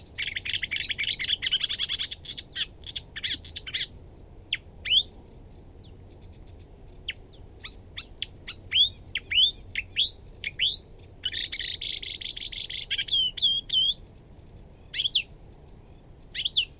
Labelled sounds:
Marsh Warbler (Acrocephalus palustris)
- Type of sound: song